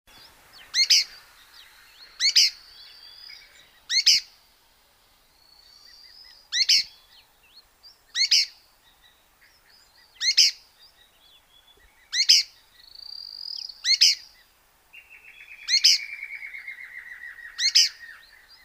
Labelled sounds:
Pale-breasted Spinetail (Synallaxis albescens)
- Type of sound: call
- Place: Puente Torres, Lara, Venezuela
- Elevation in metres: 460
- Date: 2009-02-18